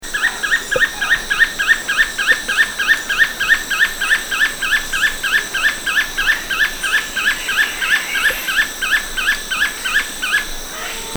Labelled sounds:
Spotted Puffbird (Bucco tamatia)
- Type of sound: song
- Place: Couto de Magalhães, Tocantins, Brazil
- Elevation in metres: 170
- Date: 2016-03-08 08:30